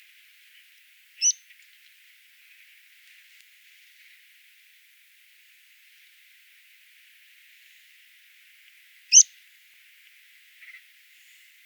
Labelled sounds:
Water Pipit (Anthus spinoletta)
- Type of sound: flight call
- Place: Trappola near Principina a Mare, Grosseto, Tuscany, Italy
- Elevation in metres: 0
- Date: 2016-01-21 16:00